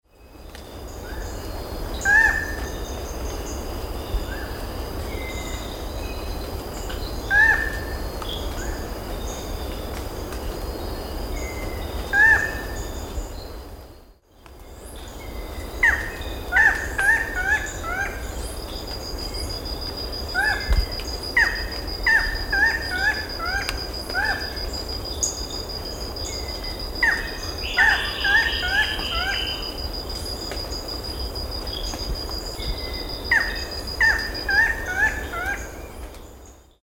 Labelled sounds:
Plumbeous Forest Falcon (Micrastur plumbeus)
- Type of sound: duet
- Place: Esmeraldas: Río Negro Chico, S of Alto Tambo, Ecuador
- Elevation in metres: 1100